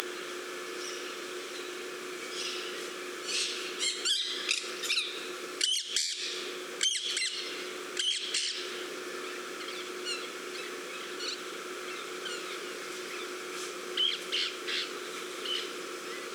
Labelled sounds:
Rose-ringed Parakeet (Psittacula krameri)
- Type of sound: flight call
- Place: Montpellier, Hérault, Languedoc-Roussillon, France
- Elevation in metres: 50
- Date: 2020-04-05 08:27